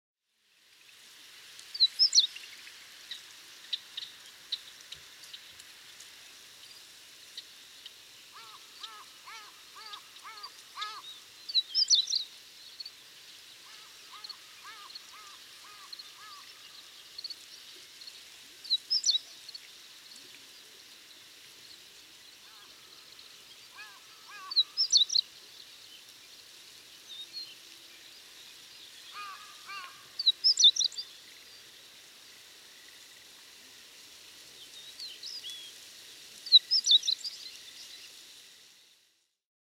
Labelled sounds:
Chestnut-eared Bunting (Emberiza fucata)
- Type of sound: song
- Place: Karuizawa fields, Nagano Prefecture, Japan
- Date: 2015-05-18 13:00